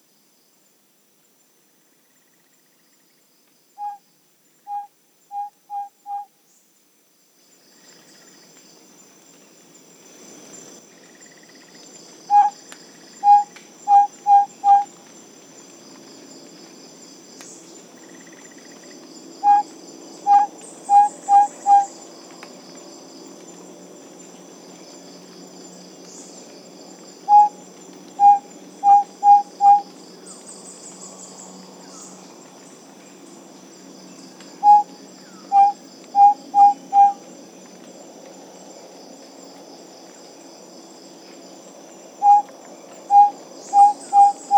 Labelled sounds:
Fluffy-backed Tit-Babbler (Macronus ptilosus)
- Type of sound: song